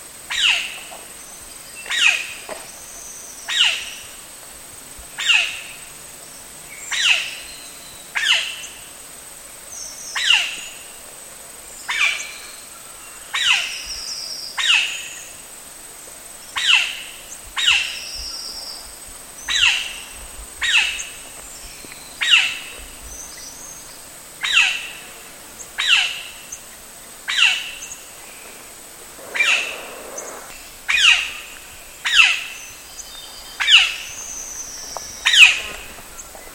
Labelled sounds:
White-bellied Woodpecker (Dryocopus javensis)
- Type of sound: call